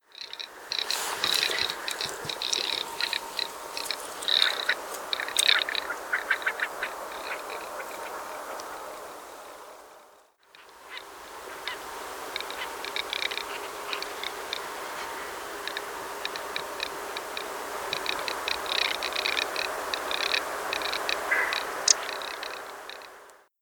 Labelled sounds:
Garganey (Spatula querquedula)
- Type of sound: flight call
- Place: Chiaro di Montalto, Nogara, Verona, Veneto, Italy
- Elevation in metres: 10
- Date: 2012-03-10 10:00